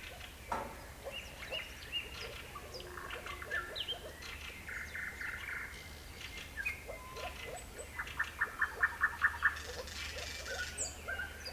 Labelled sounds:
Thrush Nightingale (Luscinia luscinia)